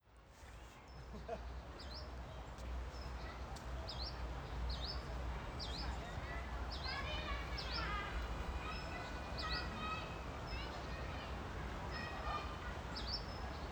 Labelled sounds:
Hume's Leaf Warbler (Phylloscopus humei)
- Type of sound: call
- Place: Parc del Laberint d'Horta, Barcelona, Catalunya, Spain
- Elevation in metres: 160
- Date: 2022-12-28 15:43
- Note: Record uploaded as it was taken. Only cut the end of the recording because there was no bird call on it